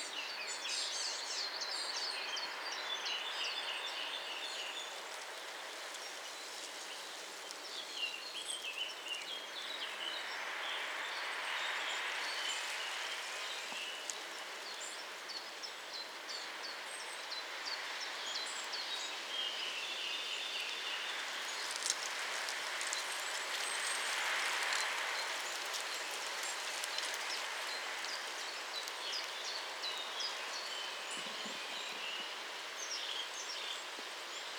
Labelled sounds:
Willow Tit (Poecile montanus)